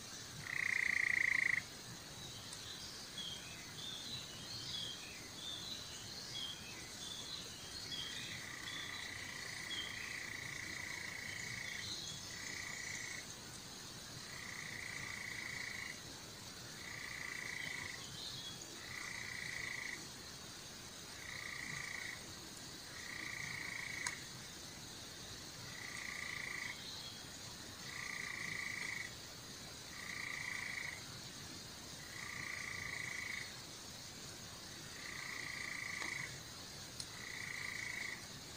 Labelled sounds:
Stiles's Tapaculo (Scytalopus stilesi)
- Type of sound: song
- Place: La Romera near Medellin, Antioquia, Colombia
- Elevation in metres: 1900
- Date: 2017-03-27 07:30